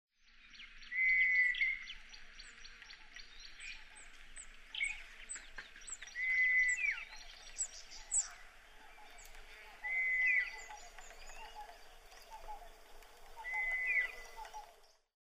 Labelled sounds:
Brubru (Nilaus afer)
- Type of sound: song
- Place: Mole National Park, Ghana
- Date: 2022-03-18 08:00